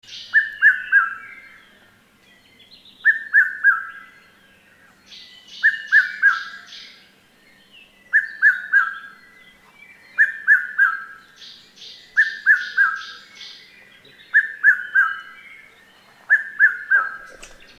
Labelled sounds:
Red-chested Cuckoo (Cuculus solitarius)
- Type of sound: song
- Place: Dlinza Forest Nature Reserve, Kwazulu-Natal, South Africa
- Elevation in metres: 550
- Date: 2018-12-29 06:24